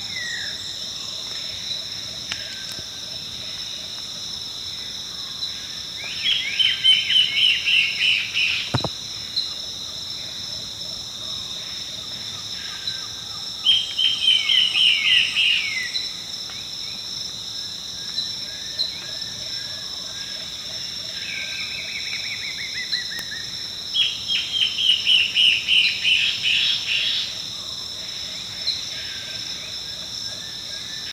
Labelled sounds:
Peruvian Warbling Antbird (Hypocnemis peruviana)
- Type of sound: song